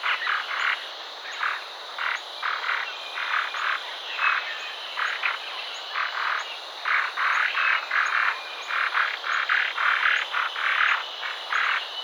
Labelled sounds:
Chestnut-crowned Laughingthrush (Trochalopteron erythrocephalum)
- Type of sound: call